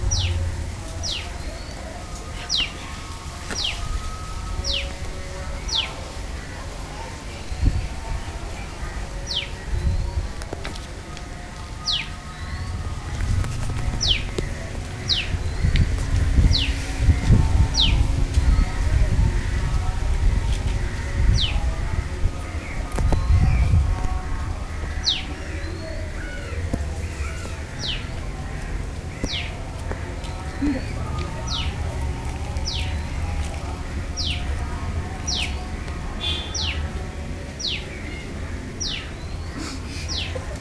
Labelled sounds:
Common Tailorbird (Orthotomus sutorius)
- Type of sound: call
- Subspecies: sutorius
- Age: adult
- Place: Palaiyoothu, Trincomalee, Eastern Province, Sri Lanka
- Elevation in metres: 20
- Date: 2021-07-28 17:24